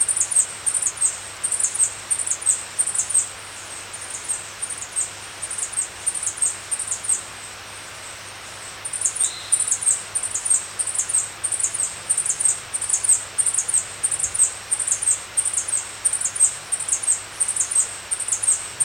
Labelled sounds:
Violet-headed Hummingbird (Klais guimeti)
- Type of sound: song